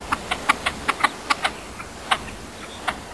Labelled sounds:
Great Crested Grebe (Podiceps cristatus)
- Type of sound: call
- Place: Lago di Perotto, Magliano in Toscana, Grosseto, Italy
- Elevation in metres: 80
- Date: 2004-04-10 10:00
- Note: calls between the members of a pair